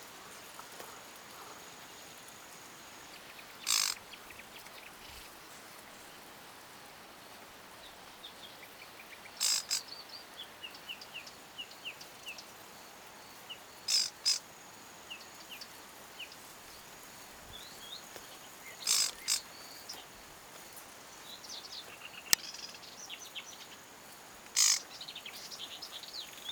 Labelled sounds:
Paddyfield Warbler (Acrocephalus agricola)